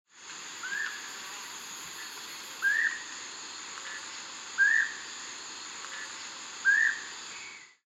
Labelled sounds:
White-fronted Manakin (Lepidothrix serena)
- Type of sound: song
- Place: Brownsberg, Brokopondo, Suriname
- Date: 2014-03-18 10:00